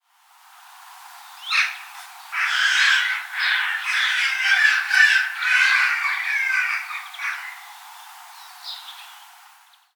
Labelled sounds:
Western Jackdaw (Coloeus monedula)
- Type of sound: alarm call
- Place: Heide-Ruesdorf, Dithmarschen, Schleswig-Holstein, Germany
- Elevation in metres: 7
- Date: 2013-02-10 08:13
- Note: Birds flying over my garden. Sound was trapped, so I could not see about what they were so exited